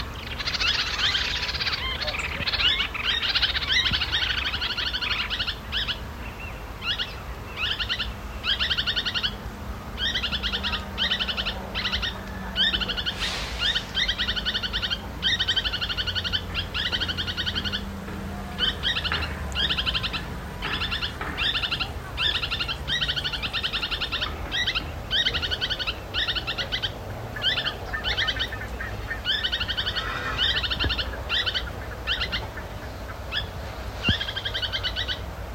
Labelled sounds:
Suiriri Flycatcher (Suiriri suiriri)
- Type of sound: duet, song
- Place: Mayor Infante Rivarola, Mariscal José Félix Estigarribia, Boquerón, Paraguay
- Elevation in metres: 280
- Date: 2023-06-30 11:30